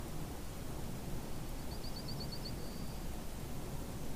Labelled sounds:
Yellowhammer (Emberiza citrinella)
- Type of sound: call
- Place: Tønder, Tønder Municipality, Region of Southern Denmark, Denmark
- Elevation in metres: 0
- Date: 2022-08-06 05:03